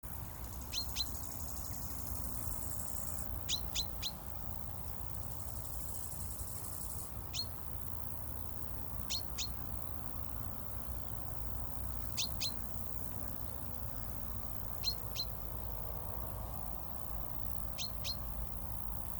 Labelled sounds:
Common Chaffinch (Fringilla coelebs)
- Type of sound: call
- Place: Cheboksarskiy rayon, Chuvashia, Russian Federation
- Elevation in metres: 100
- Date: 2013-09-08 09:30